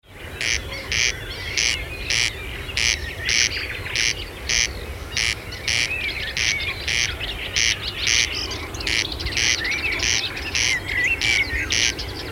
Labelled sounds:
Corn Crake (Crex crex)
- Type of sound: song
- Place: Køge Å, Denmark
- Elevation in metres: 20
- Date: 1998-05-29 04:00
- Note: Ref. tape CLXXIVA3-42